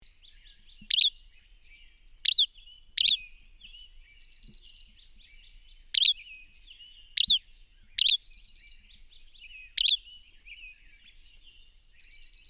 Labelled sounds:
Buff-breasted Flycatcher (Empidonax fulvifrons)
- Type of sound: dawn song
- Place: Reef Campground, Carr Canyon, Cochise Co., Arizona, United States
- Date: 2009-05-21 05:30